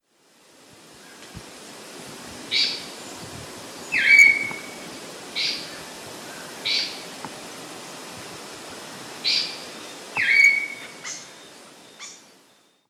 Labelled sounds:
Pale-browed Treehunter (Cichlocolaptes leucophrus)
- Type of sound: call
- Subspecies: holti
- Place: North of Aratinga, on road to canyon Josafaz, São Francisco de Paula, Rio Grande do Sul, Brazil
- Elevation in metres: 950
- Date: 2002-05-16 17:00
- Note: Extensive Araucaria woodland interspersed with clearings and pinus plantations; bird in patch of dense and humid Araucaria forest. Light filtering, no shortened intervals. Same bird as in XC393331